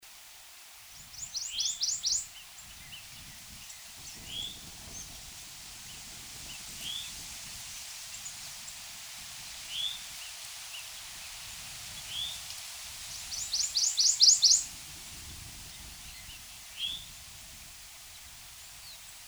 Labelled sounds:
Prothonotary Warbler (Protonotaria citrea)
- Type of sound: song
- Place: Seven Islands Wildlife Refuge, Tennesee, United States
- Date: 2011-04-19 13:35